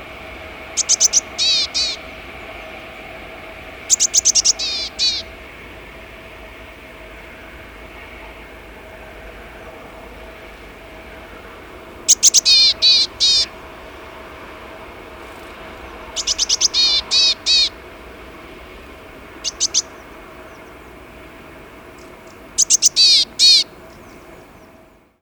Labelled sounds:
Willow Tit (Poecile montanus)
- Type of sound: call